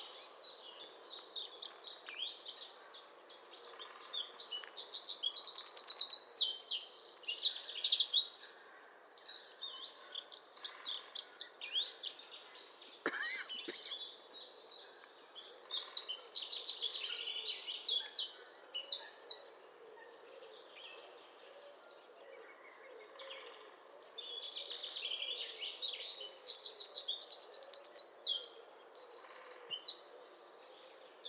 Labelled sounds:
Eurasian Wren (Troglodytes troglodytes)
- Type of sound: song
- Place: Bernissart, Hainaut, Wallonie, Belgium
- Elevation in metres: 20
- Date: 2021-03-07 08:35